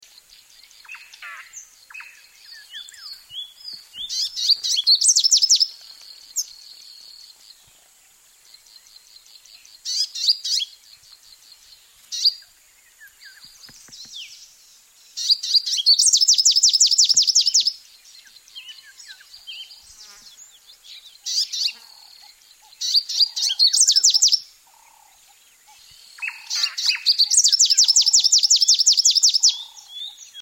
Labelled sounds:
White-bellied Sunbird (Cinnyris talatala)
- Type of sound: call
- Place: B8 rest stop (102km from Rundu), Namibia
- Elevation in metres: 1200
- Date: 2009-11-19 7:54